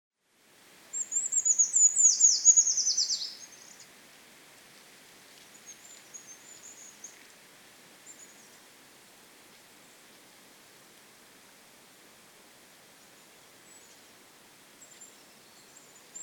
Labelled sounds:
Eurasian Treecreeper (Certhia familiaris)
- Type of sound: song
- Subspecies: familiaris
- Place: Östervåla area, Uppland, Sweden
- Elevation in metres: 50
- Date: 2010-03-20 10:30